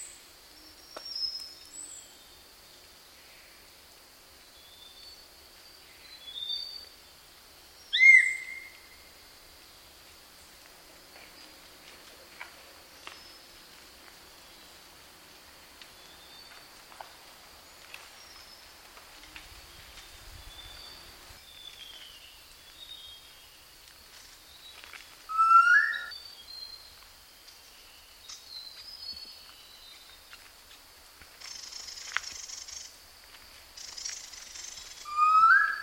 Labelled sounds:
Piping Crow (Corvus typicus)
- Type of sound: call